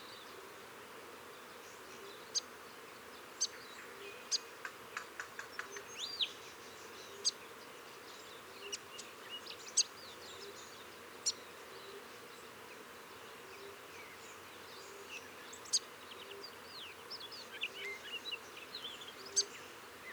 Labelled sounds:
Grey Fantail (Rhipidura albiscapa)
- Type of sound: song